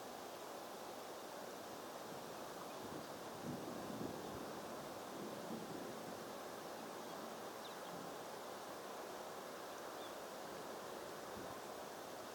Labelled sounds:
Tawny Pipit (Anthus campestris)
- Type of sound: nocturnal flight call